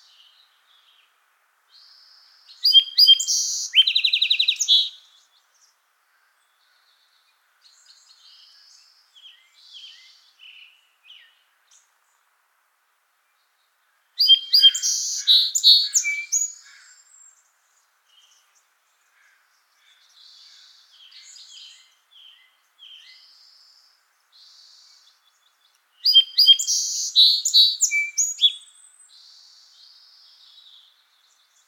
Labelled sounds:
Song Sparrow (Melospiza melodia)
- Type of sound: song